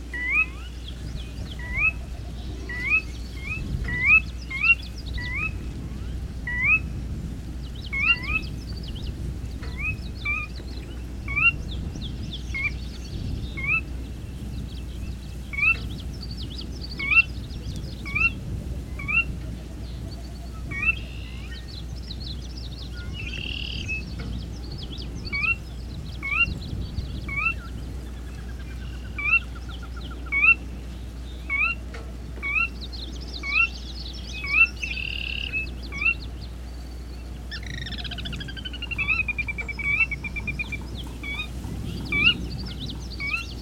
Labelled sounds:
Sora (Porzana carolina)